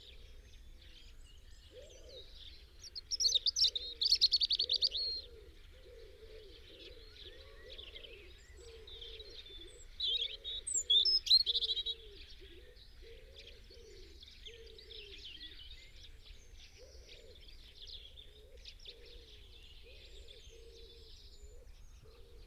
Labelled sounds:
European Robin (Erithacus rubecula)
- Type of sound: song